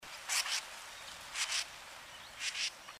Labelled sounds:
Black-crowned Tityra (Tityra inquisitor)
- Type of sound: call
- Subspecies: erythrogenys
- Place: Sinnamary, Cayenne, French Guiana
- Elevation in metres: 10
- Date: 2015-01-11 8:43